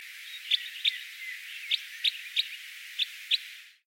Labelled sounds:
Red Crossbill (Loxia curvirostra)
- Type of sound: call
- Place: Eriz, Thun District, Canton of Bern, Switzerland
- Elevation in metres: 1300
- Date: 2014-05-06 06:30